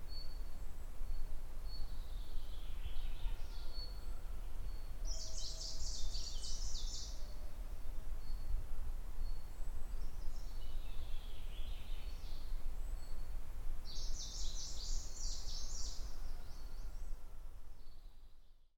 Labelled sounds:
Green Warbler (Phylloscopus nitidus)
- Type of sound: song